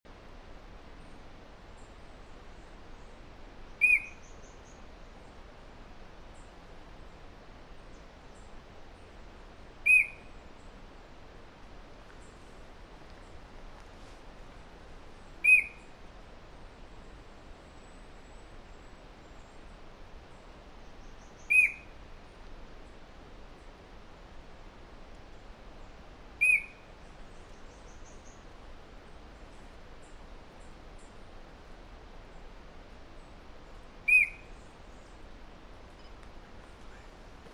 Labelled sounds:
Oxapampa Antpitta (Grallaria centralis)
- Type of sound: call
- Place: Satipo, Satipo, Junín, Peru
- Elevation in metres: 1100
- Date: 2016-08-03 11:30
- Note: Same individual as in XC350362 and XC350363